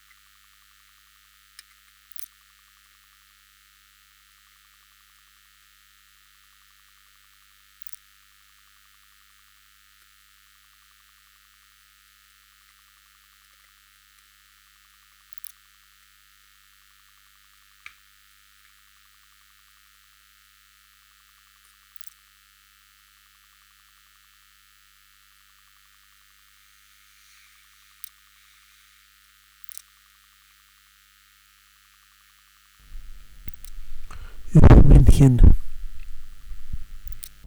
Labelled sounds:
Dodecanese Bright Bush-cricket (Poecilimon deplanatus)